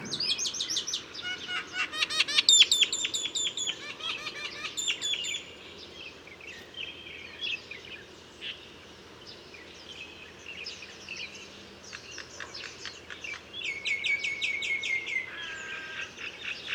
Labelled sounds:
Common Myna (Acridotheres tristis)
- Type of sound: song
- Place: Dongyin Playground, Taiwan
- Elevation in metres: 50
- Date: 2021-04-16 06:30